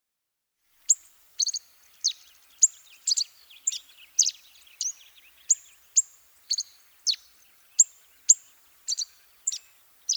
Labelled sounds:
Botteri's Sparrow (Peucaea botterii)
- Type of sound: song
- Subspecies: arizonae
- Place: Box Canyon Rd, near Madera Canyon, Arizona, United States
- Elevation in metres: 1300
- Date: 2012-08-07 05:51